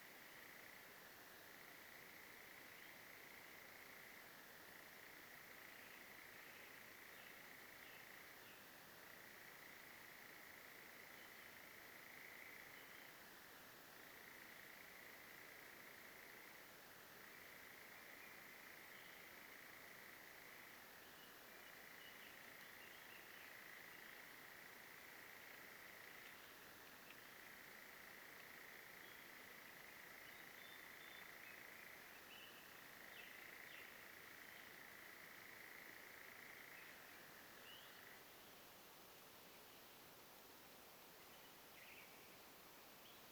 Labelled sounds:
European Nightjar (Caprimulgus europaeus)
- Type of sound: call